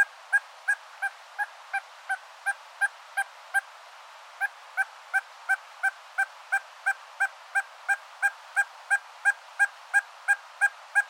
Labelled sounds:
Large-footed Tapaculo (Scytalopus macropus)
- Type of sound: song